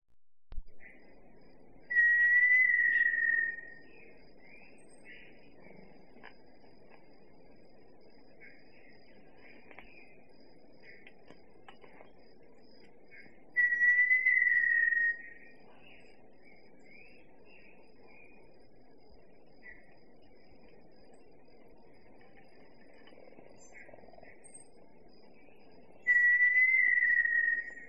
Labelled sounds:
Little Tinamou (Crypturellus soui)
- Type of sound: Song
- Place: Volcan Lakes, Chiriqui province, Panama
- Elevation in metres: 1250
- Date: 2010-03-07 15:00
- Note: Natural vocalization, bird seen